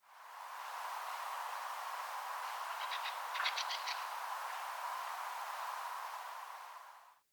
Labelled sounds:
Fieldfare (Turdus pilaris)
- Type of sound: nocturnal flight call
- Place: Stockholm, Stockholm Municipality, Stockholms län, Sweden
- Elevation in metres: 40
- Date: 2020-09-03 23:00